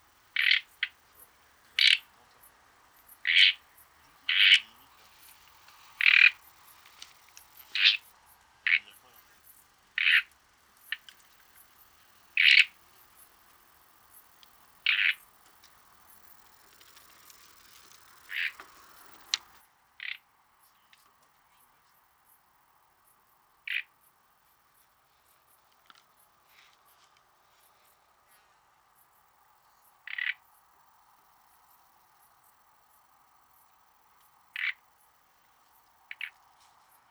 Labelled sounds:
Common Nightingale (Luscinia megarhynchos)